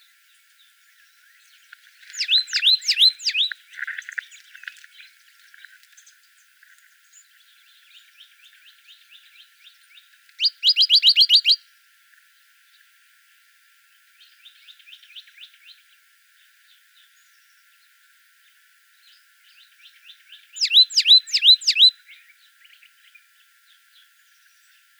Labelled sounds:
Canyon Towhee (Melozone fusca)
- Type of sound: song